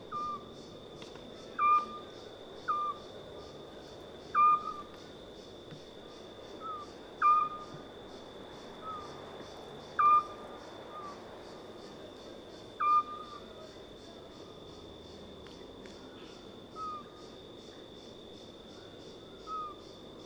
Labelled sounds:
Eurasian Scops Owl (Otus scops)
- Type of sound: call
- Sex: female, male
- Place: Bernalda, Provincia di Matera, Basilicata, Italy
- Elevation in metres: 10
- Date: 2019-07-23 02:00
- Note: The two birds were sitting on the same branch next to each other. Male left a few seconds later, and went to sing against one of the neighbours. Male makes the loudest calls. After two "regular" hoots, the female utters other types of call, the spectrogram becomes scribble-like (see the end of the recording)